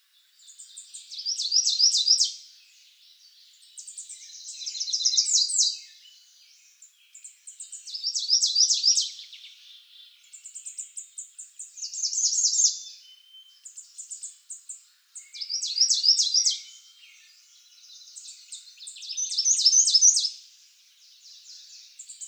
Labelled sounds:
American Redstart (Setophaga ruticilla)
- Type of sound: song